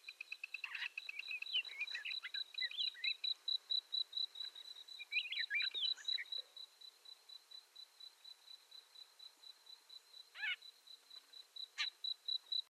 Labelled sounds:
Scott's Oriole (Icterus parisorum)